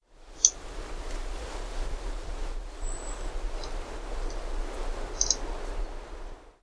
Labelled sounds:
Red-breasted Flycatcher (Ficedula parva)
- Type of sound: call
- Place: Utö, Parainen, Varsinais-Suomi, Finland
- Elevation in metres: 0
- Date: 2008-05-26 07:00